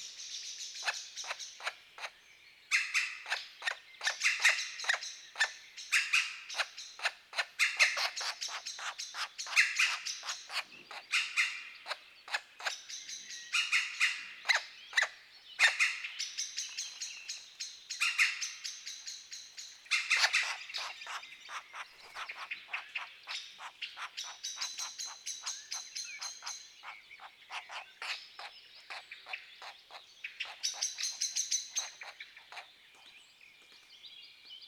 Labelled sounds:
European Green Woodpecker (Picus viridis)